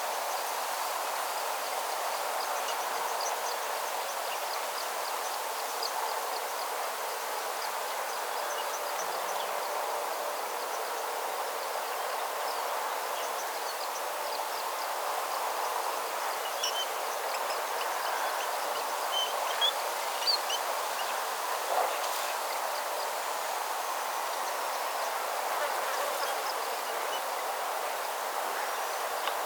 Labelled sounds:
Chestnut Munia (Lonchura atricapilla)